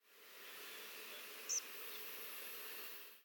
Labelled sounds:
European Pied Flycatcher (Ficedula hypoleuca)
- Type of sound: nocturnal flight call
- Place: Bardanac (near Pessac), Gironde, Nouvelle-Aquitaine, France
- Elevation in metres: 30
- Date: 2021-09-09 00:00